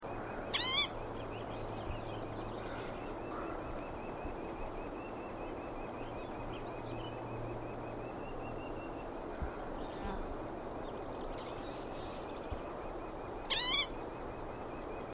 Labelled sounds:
Green-tailed Towhee (Pipilo chlorurus)
- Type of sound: call
- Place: Rocky Mountain National Park, CO, United States
- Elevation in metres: 2500
- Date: 2009-07-01